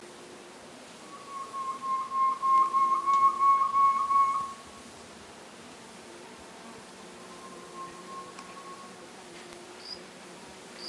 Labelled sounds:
Tepui Antpitta (Myrmothera simplex)
- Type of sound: song
- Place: Upper escalera, Bolivar, Venezuela
- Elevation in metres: 1000
- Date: 2002-07-27 08:00
- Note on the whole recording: ID certainty 100%. (Archiv. tape 154 side A track 25 seq. B)